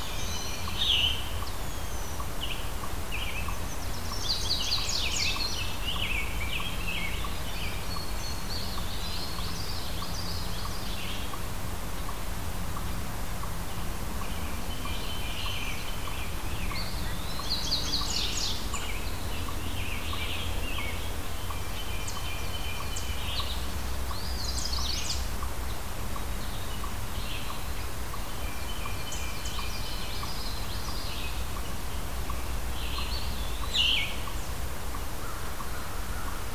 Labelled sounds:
Yellow-throated Vireo (Vireo flavifrons)
- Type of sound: song